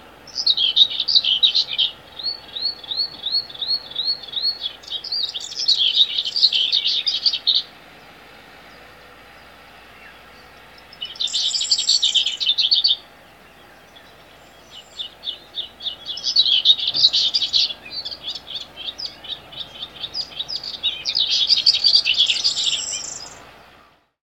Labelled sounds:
Common Whitethroat (Curruca communis)
- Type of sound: song